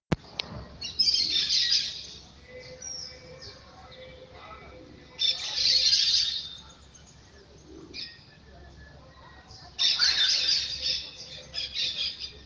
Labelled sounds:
White-winged Parakeet (Brotogeris versicolurus)
- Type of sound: call
- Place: Lima, Santiago de Surco, Peru
- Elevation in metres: 150
- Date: 2022-01-20 11:30